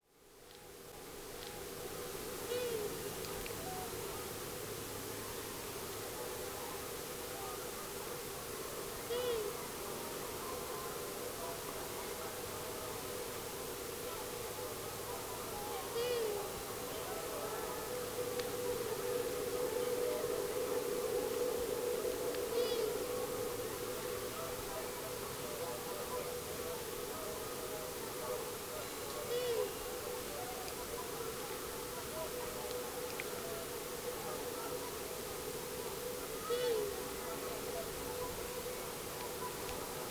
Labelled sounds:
Long-eared Owl (Asio otus)
- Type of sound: call, Wing clap
- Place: Ejstrupholm, Ikast-Brande Municipality, Central Denmark Region, Denmark
- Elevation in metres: 80
- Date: 2023-03-17 19:03